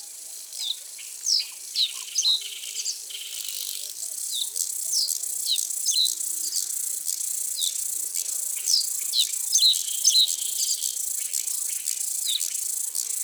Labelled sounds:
Common Reed Bunting (Emberiza schoeniclus)
- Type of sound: song